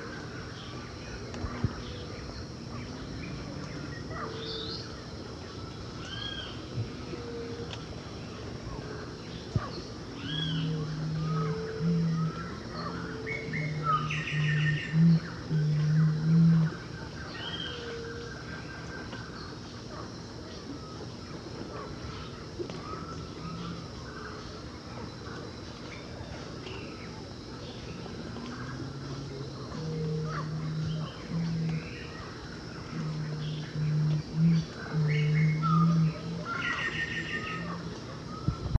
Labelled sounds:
Bare-faced Curassow (Crax fasciolata)
- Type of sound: song